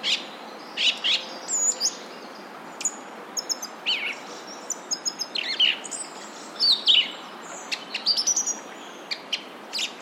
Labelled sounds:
Song Thrush (Turdus philomelos)
- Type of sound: song